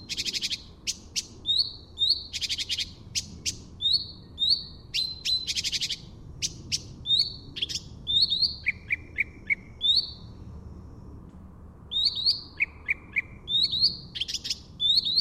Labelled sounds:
Blyth's Reed Warbler (Acrocephalus dumetorum)
- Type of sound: song